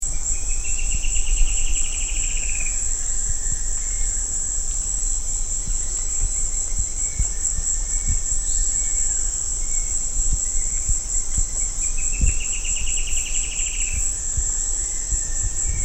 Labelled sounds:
Pygmy Antwren (Myrmotherula brachyura)
- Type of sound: song
- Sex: male
- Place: Careiro, Amazonas, Brazil
- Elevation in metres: 20
- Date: 2010-06-06 08:30